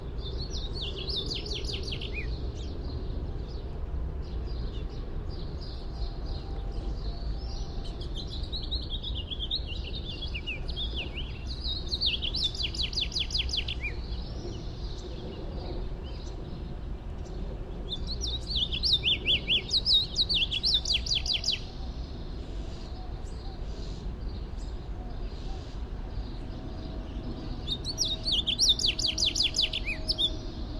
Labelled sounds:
House Finch (Haemorhous mexicanus)
- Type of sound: song
- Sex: male
- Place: PArque bicentenario Ciudad de Mexico, Mexico
- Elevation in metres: 2300
- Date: 2016-06-21 08:00
- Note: Wildtronics mono Amplified. DR 05